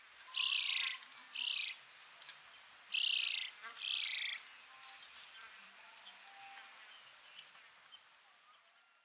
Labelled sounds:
Chestnut-bellied Starling (Lamprotornis pulcher)
- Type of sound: call
- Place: Simal, Fatick, Senegal
- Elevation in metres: 10
- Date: 2015-12-31 18:00
- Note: Call after taking off from a bush